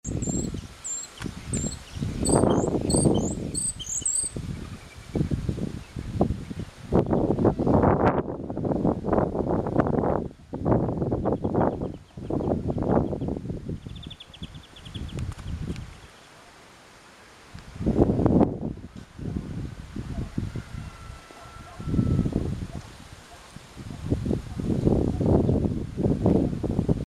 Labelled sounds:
Common Starling (Sturnus vulgaris)
- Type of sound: song
- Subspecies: vulgaris
- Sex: male
- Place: Toky, Pidvolochys'kyi district, Ternopil's'ka oblast, Ukraine
- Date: 2022-04-24 14:21